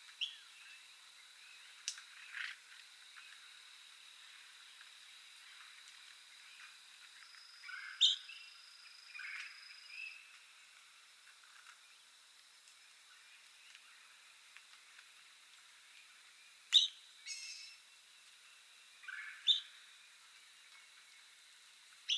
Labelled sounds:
Blue-grey Gnatcatcher (Polioptila caerulea)